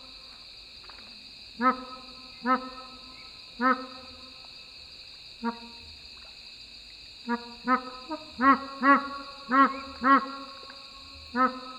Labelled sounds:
Magpie Goose (Anseranas semipalmata)
- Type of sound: call